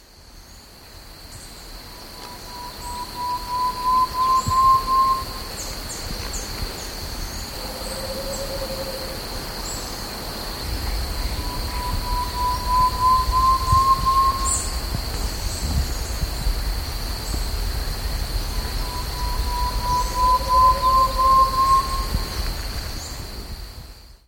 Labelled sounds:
Scaled Antpitta (Grallaria guatimalensis)
- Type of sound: song
- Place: La Escalera, Bolívar, Venezuela
- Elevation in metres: 1400
- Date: 2015-02-09 08:00